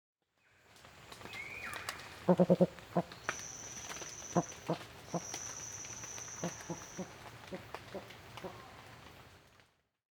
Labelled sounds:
Australian Brushturkey (Alectura lathami)
- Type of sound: call
- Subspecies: lathami
- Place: Butchers Creek, Tablelands Regional, Queensland, Australia
- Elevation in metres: 650
- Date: 2020-01-16 18:00